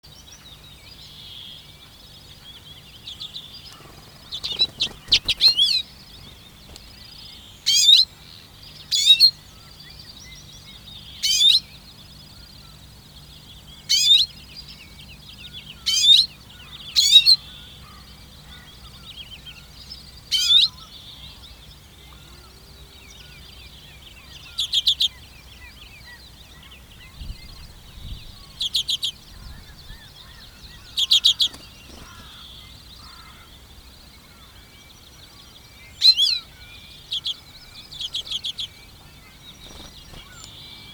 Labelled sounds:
Common Redpoll (Acanthis flammea)
- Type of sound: call
- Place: Zapolyarnyy rayon, Nenetskiy, Russian Federation
- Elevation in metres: 0
- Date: 2017-06-23 04:30